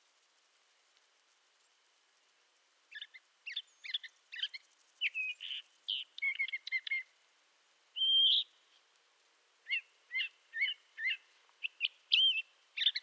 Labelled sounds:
Crissal Thrasher (Toxostoma crissale)
- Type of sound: song